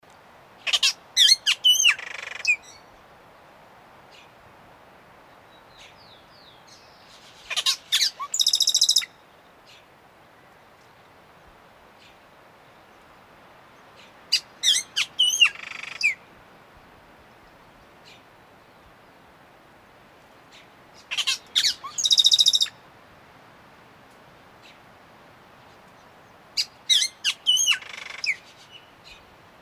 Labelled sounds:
Austral Blackbird (Curaeus curaeus)
- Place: Pichidangui, Chile
- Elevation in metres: 60
- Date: 2008-08-11 08:00